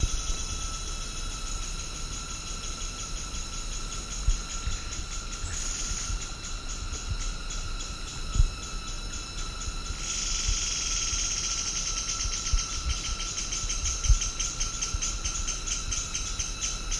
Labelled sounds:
White-eared Sibia (Heterophasia auricularis)
- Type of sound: alarm call, call
- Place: Ren’ai Township, Nantou County, Taiwan
- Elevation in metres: 1900
- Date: 2022-08-29 10:48